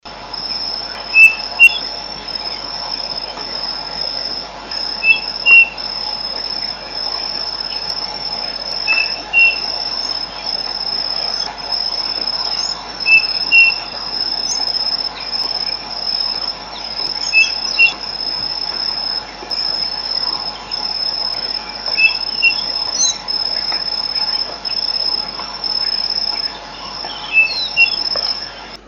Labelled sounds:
Striped Cuckoo (Tapera naevia)
- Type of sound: song
- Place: Cnel. Cornejo, Salta, Argentina
- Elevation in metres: 480
- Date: 2007-02-02 09:15